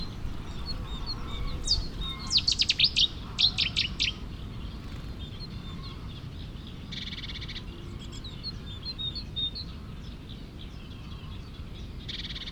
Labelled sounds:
Cetti's Warbler (Cettia cetti)
- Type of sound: song
- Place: Mendip District, (near Westhay), Somerset, England, United Kingdom
- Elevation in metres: 0
- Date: 2019-04-28 06:46